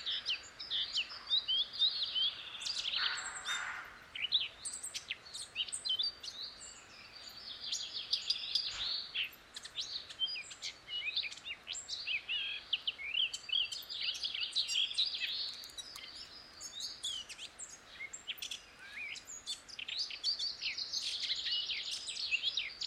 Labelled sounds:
Eurasian Blackcap (Sylvia atricapilla)
- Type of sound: song